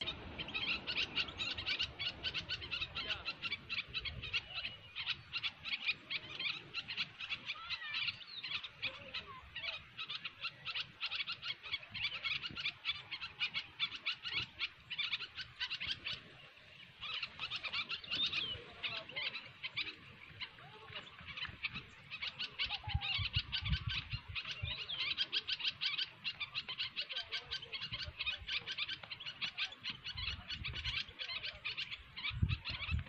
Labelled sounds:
Dark-capped Bulbul (Pycnonotus tricolor)
- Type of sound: alarm call
- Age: adult
- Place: Mandegee farm, oloitoktok, Kenya
- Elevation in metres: 1500
- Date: 2020-11-08 10:43